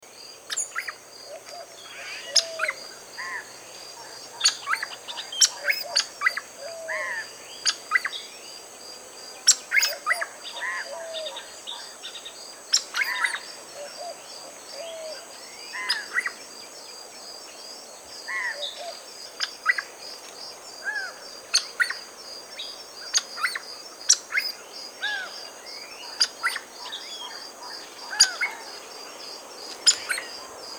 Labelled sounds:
Groove-billed Ani (Crotophaga sulcirostris)
- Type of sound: call
- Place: Camino Singayta, San Blas, Nayarit, Mexico
- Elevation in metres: 20
- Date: 2015-04-11 08:05